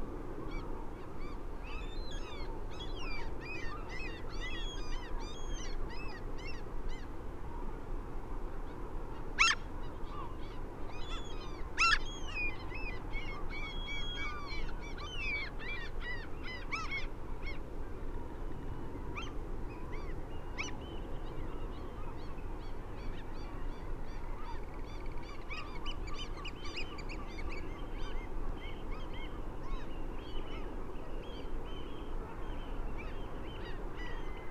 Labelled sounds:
Common Gull (Larus canus)